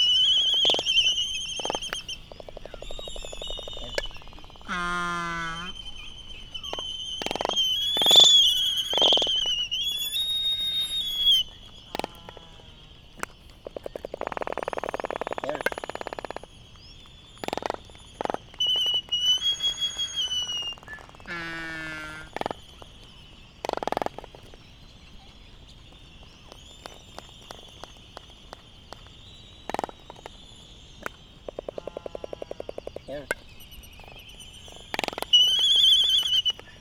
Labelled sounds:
Laysan Albatross (Phoebastria immutabilis)